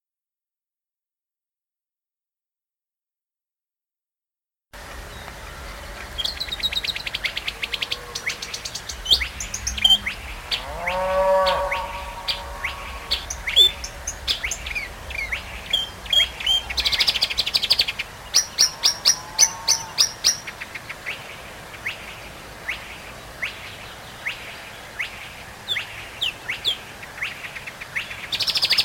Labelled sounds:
Marsh Warbler (Acrocephalus palustris)
- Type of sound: song